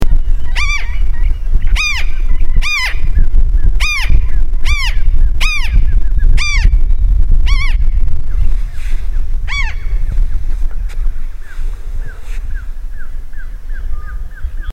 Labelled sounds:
Large-billed Tern (Phaetusa simplex)
- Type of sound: flight call
- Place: Estação de Pesquisa do Canguçu - Pium - Tocantins State, Brazil
- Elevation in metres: 180
- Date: 2009-11-06 10:30